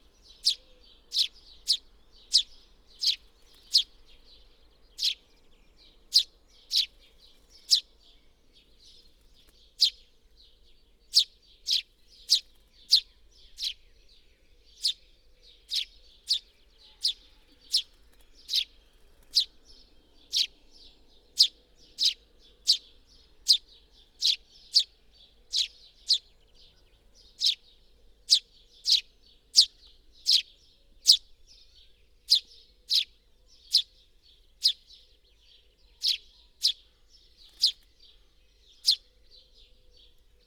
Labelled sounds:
Eurasian Tree Sparrow (Passer montanus)
- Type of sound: call
- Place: Ryedale District (near Helperthorpe), North Yorkshire, England, United Kingdom
- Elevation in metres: 80
- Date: 2015-06-12 04:43